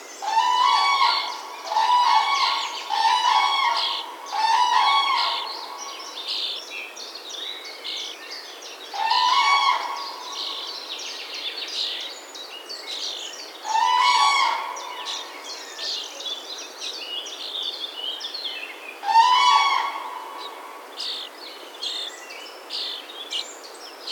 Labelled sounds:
Common Crane (Grus grus)
- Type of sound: call, duet
- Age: adult
- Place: Gmina Osieczna, leszczyński, wielkopolskie, Poland
- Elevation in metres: 70
- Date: 2020-05-08 14:40
- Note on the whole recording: Comments: Duet calls. Sturnus vulgaris (nestlings) calling in the background (XC558390) Recording modifications: high pass filter 300 Hz 48 dB, normalized -3 dB. ZOOM H1n. Modified using Audacity. Habitat: The ecotone between shrubbery and meadows. Birds calling from the meadow. Weather and other conditions: Sunny, clear sky